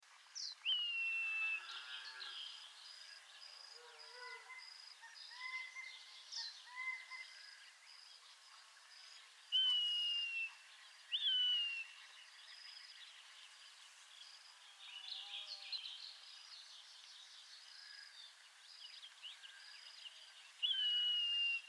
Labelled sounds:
Swainson's Hawk (Buteo swainsoni)
- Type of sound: call
- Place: Gillespie Wash, Graham County, Arizona, United States
- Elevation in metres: 1300
- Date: 2020-08-03 05:54